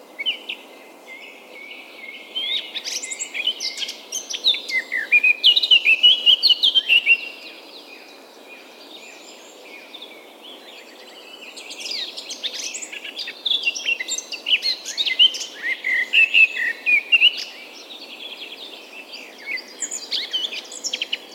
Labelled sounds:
Eurasian Blackcap (Sylvia atricapilla)
- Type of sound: song